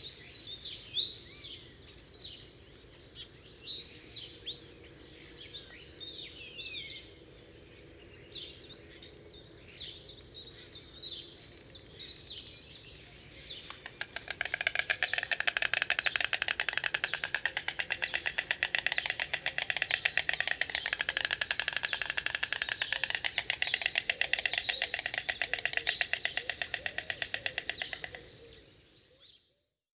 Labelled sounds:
White Stork (Ciconia ciconia)
- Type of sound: beak clicking